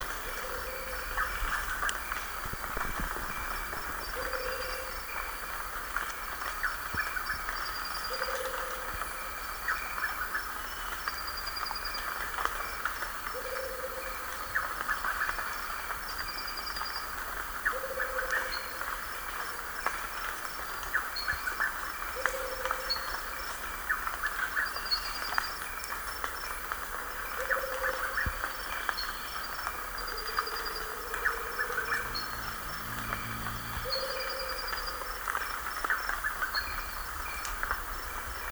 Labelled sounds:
Rufous Nightjar (Antrostomus rufus)
- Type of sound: song
- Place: Reserva Ecológica de Guapi Açu (REGUA), RJ, Brazil
- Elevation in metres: 30
- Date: 2013-08-25 05:28